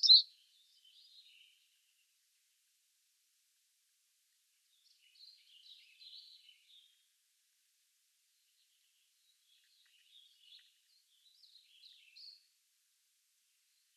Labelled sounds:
Black-throated Grey Warbler (Setophaga nigrescens)
- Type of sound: song